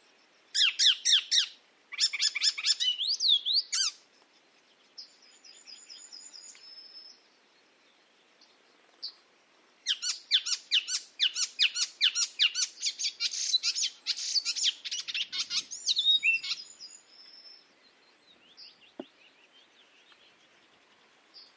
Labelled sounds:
Icterine Warbler (Hippolais icterina)
- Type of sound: song